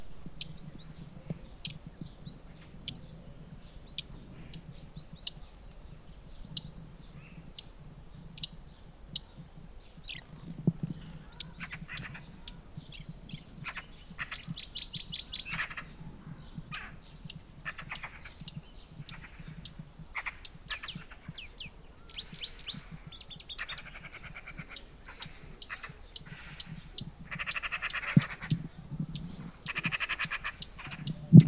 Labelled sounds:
Dusky Warbler (Phylloscopus fuscatus)
- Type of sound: call, song
- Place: Mungunmorit, Tov, Mongolia
- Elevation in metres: 1400
- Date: 2016-06-05 08:30